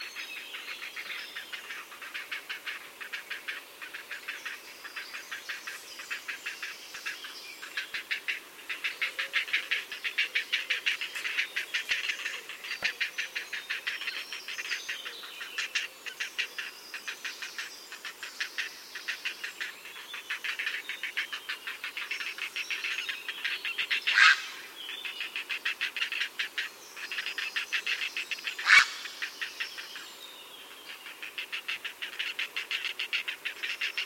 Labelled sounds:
Grey Heron (Ardea cinerea)
- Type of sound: call
- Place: Vourey (isere), France
- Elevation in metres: 185
- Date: 2006-03-05